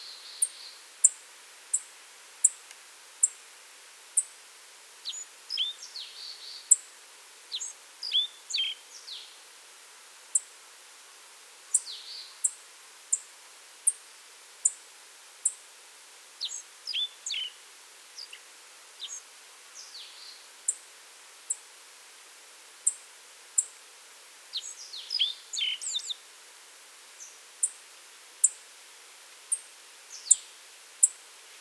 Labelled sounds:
Black-faced Bunting (Emberiza spodocephala)
- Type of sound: call, subsong
- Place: Suburbs of Sapporo, Hokkaido, Japan
- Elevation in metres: 60
- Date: 2024-04-22 18:07